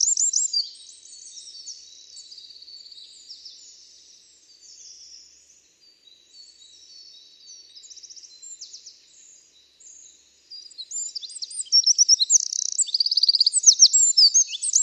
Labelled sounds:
Eurasian Wren (Troglodytes troglodytes)
- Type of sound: song